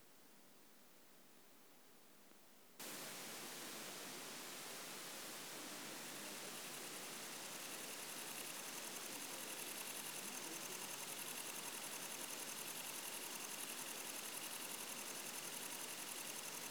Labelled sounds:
Anelytra symfioma
- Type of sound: calling song